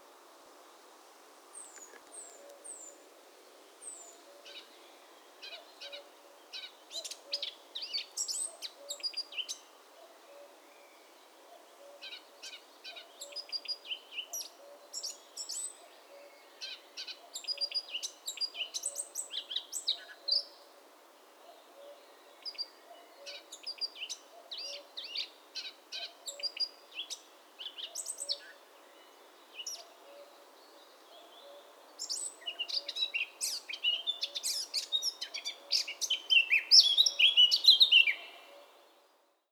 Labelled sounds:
Eurasian Blackcap (Sylvia atricapilla)